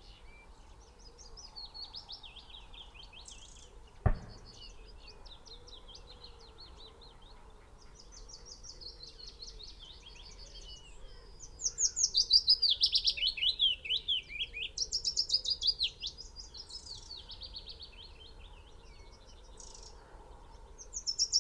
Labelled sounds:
Willow Warbler (Phylloscopus trochilus)
- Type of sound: song